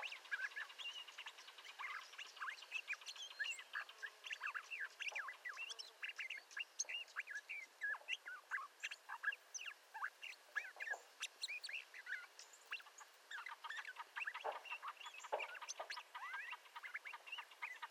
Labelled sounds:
Curve-billed Thrasher (Toxostoma curvirostre)
- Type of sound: whisper song